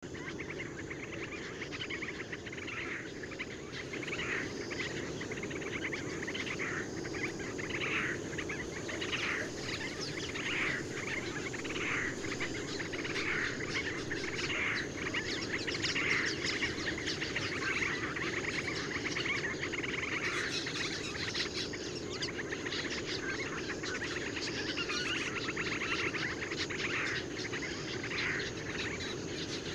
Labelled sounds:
Black Crake (Zapornia flavirostra)
- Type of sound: song
- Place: Rufisque, Dakar, Senegal
- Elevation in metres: 0
- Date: 2007-02-08 17:00